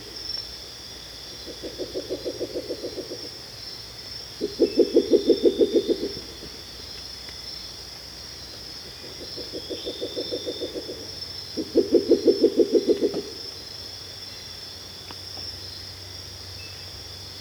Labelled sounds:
Spectacled Owl (Pulsatrix perspicillata)